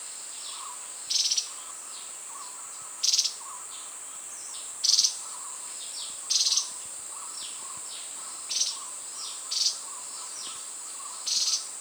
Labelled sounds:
Striated Yuhina (Staphida castaniceps)
- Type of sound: call
- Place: KM90 Blind Area, Mae Wong NP, Thailand
- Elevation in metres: 1300
- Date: 2014-03-06 15:15
- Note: One bird along side of road in small tree